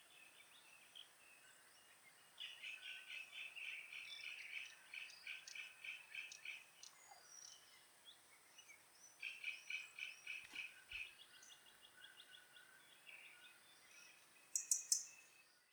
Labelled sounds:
Hainan Blue Flycatcher (Cyornis hainanus)
- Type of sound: call